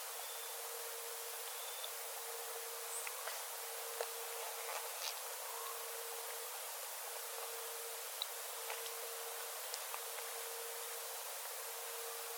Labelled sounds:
Scimitar-winged Piha (Lipaugus uropygialis)
- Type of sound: flight song